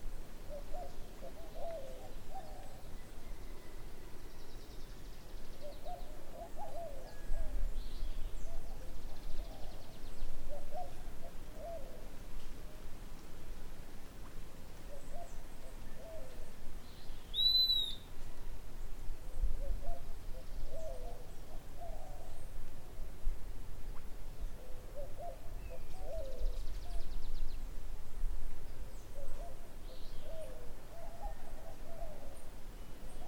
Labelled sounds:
Puerto Rican Flycatcher (Myiarchus antillarum)
- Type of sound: call